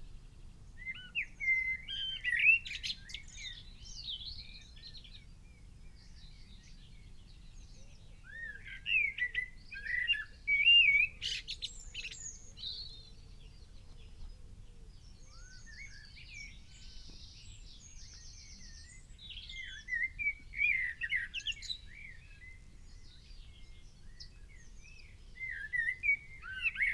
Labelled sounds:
Common Blackbird (Turdus merula)